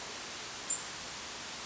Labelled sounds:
Song Thrush (Turdus philomelos)
- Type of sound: nocturnal flight call
- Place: Urbanização Mato Santo Espírito, Tavira, Faro, Portugal
- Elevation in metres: 30
- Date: 2020-10-18 02:32